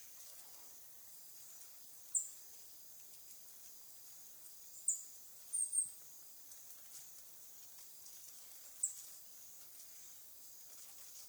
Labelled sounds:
Tufted Titmouse (Baeolophus bicolor)
- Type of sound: call